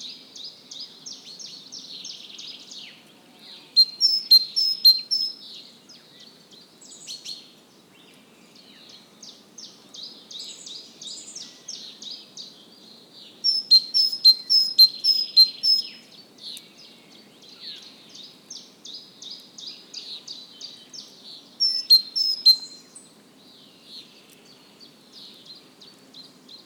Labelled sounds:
Great Tit (Parus major)
- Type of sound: song